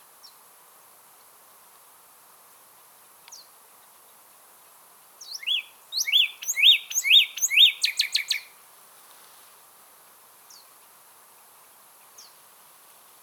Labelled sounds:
Northern Cardinal (Cardinalis cardinalis)
- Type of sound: song